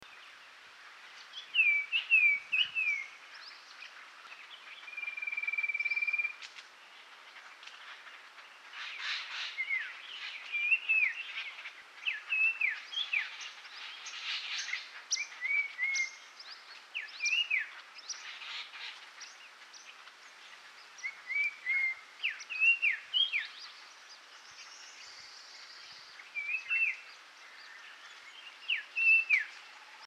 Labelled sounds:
Common Iora (Aegithina tiphia)
- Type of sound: song
- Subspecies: multicolor
- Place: Nr Munnar (not exact location) Kannan Devan Hills, Idukki, Kerala, India
- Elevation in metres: 1500
- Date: 2016-02-04 11:45